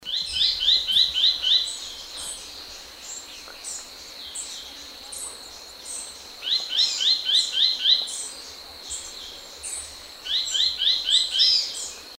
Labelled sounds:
Black-collared Apalis (Oreolais pulcher)
- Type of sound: song
- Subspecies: pulcher
- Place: Mount Oku, Bamenda Highlands, Cameroon
- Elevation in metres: 2300
- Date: 2012-04-05
- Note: The repertoire contains several pitches and speeds